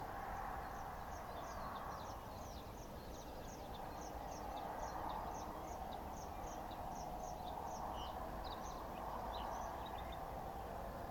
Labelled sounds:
Bluethroat (Luscinia svecica)
- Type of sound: song
- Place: Peine (near Ilsede), Niedersachsen, Germany
- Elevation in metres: 60
- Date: 2021-05-08 07:20